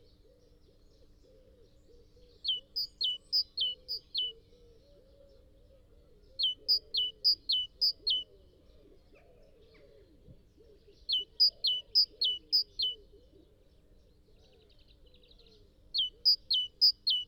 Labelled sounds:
Great Tit (Parus major)